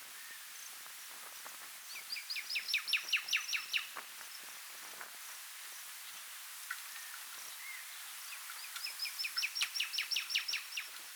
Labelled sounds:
Pyrrhuloxia (Cardinalis sinuatus)
- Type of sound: song